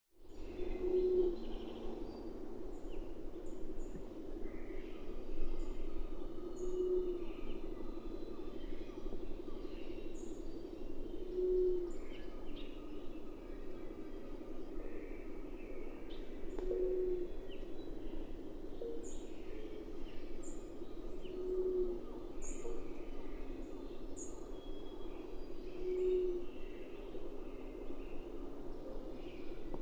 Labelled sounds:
White-faced Quail-Dove (Zentrygon albifacies)
- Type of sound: song
- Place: Rey Tepepul, Sololá, Guatemala
- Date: 2024-02-12 07:00